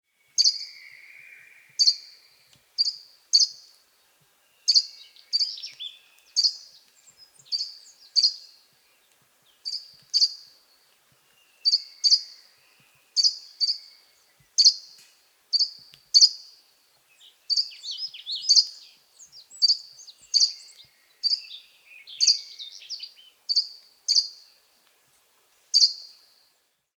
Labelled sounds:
Alström's Warbler (Phylloscopus soror)
- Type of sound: call, song
- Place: Wuling Shan Nature Reserve, Hebei Province, China
- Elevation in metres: 740
- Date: 2020-06-13 19:30
- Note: double-noted calls; one single strophe of song at 18''. At least three individuals at 780 masl., new record of this species in the Wunglingshan area